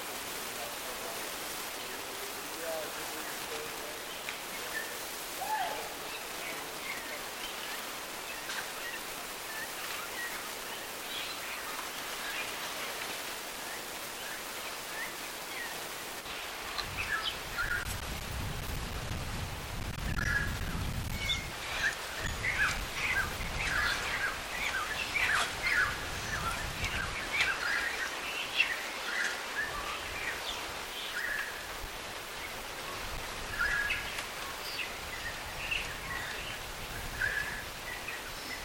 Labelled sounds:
Grey Friarbird (Philemon kisserensis)
- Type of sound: call